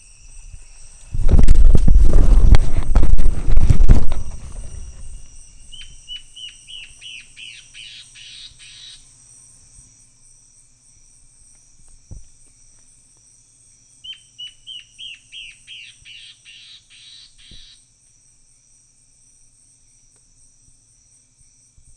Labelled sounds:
Peruvian Warbling Antbird (Hypocnemis peruviana)
- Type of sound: song
- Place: Brazil
- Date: 2009-04-13
- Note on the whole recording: track T2064